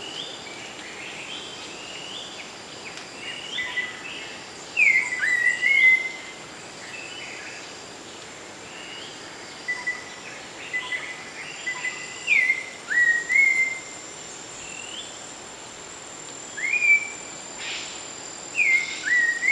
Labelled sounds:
Abbott's Babbler (Malacocincla abbotti)
- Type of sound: song